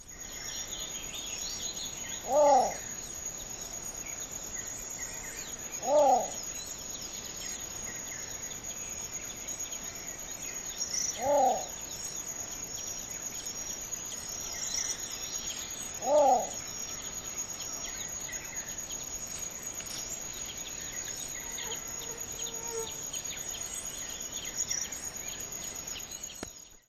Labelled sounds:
Least Bittern (Ixobrychus exilis)
- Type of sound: song
- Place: Estrada da Fazenda, Ubatuba, São Paulo, Brazil
- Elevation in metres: 10
- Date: 2019-09-17 09:02
- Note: Ave respondendo playback e estando a 2 metros do microfone, porém oculta no denso taboal. Neste dia a ave foi registrada outras vezes com mais gravações e também com registro fotográfico. Dia com sol e massa de ar quente intensa após alguns dias com chuva. A ave parecia muito atraída com o uso do playback, possivelmente um macho procurando uma provável parceira ou defendendo seu território de um falso invasor